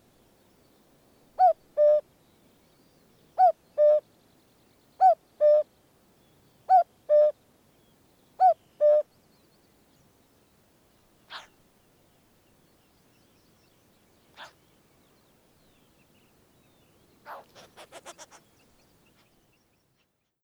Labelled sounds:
Common Snipe (Gallinago gallinago)
- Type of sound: drumming